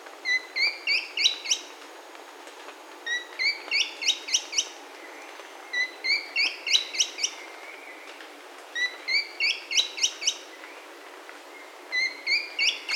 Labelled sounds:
Grey-throated Leaftosser (Sclerurus albigularis)
- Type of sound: song